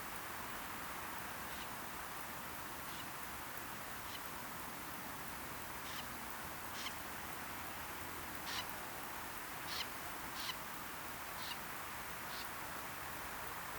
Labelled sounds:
Common Snipe (Gallinago gallinago)
- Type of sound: flight call, nocturnal flight call
- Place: Gif-sur-Yvette, Essonne, Île-de-France, France
- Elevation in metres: 60
- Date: 2020-12-08 17:30